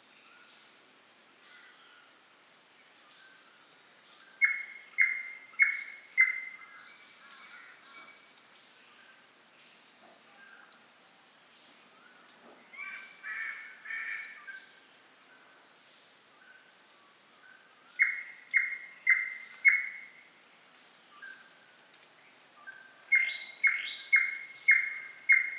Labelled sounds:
Greater Racket-tailed Drongo (Dicrurus paradiseus)